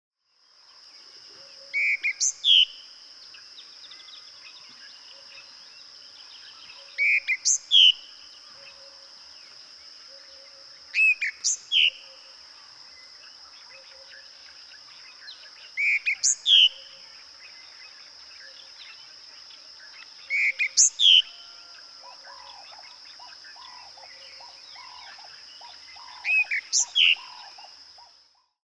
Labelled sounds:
Groundscraper Thrush (Turdus litsitsirupa)
- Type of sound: song
- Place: Mkushi farm region, Central province, Zambia
- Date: 2019-09-29 07:00